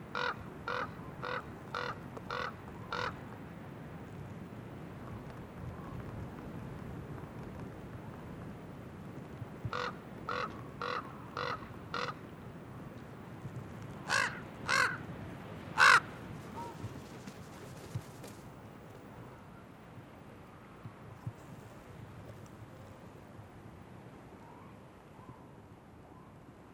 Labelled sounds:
Northern Raven (Corvus corax)
- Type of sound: call